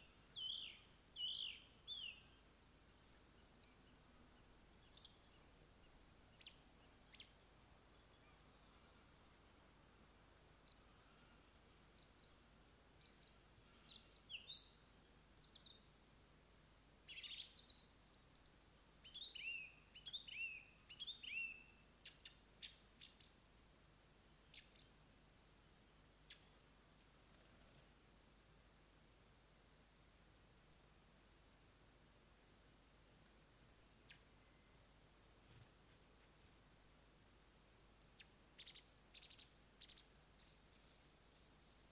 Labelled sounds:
Song Thrush (Turdus philomelos)
- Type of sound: song